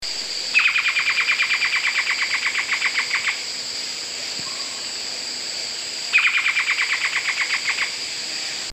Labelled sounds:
Goeldi's Antbird (Percnostola goeldii)
- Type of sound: alarm call
- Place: Amazonia Lodge, Alto Madre de Dios, Peru
- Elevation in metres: 500
- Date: 2004-08-26